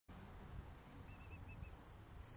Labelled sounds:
Eurasian Whimbrel (Numenius phaeopus)
- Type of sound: call, flight call
- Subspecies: phaeopus
- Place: Foce del fiume Entella, Chiavari-Lavagna (GE), Italy
- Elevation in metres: 0
- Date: 2017-04-08 16:30
- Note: Six individuals on migration